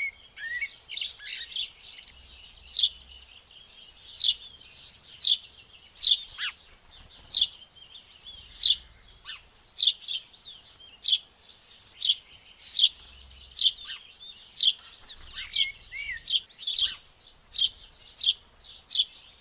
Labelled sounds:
House Sparrow (Passer domesticus)